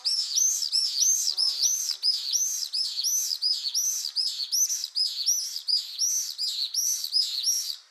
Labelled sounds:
Pallid Swift (Apus pallidus)
- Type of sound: call, song
- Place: Cerbère, Pyrénées-Orientales, Occitanie, France
- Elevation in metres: 20
- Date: 2020-08-20 20:00
- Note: At the nest